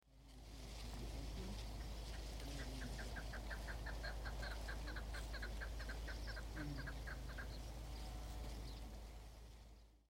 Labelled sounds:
Chukar Partridge (Alectoris chukar)
- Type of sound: call
- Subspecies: dzungarica
- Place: Chandmani, Khovd, Mongolia
- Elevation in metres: 2700
- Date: 2022-09-06 15:00